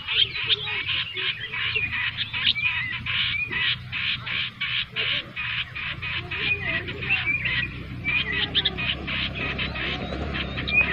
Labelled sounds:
Upcher's Warbler (Hippolais languida)